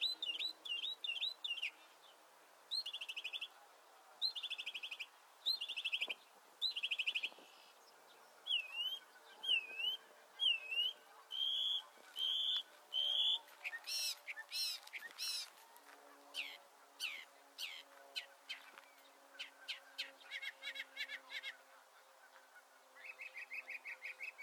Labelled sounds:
Northern Mockingbird (Mimus polyglottos)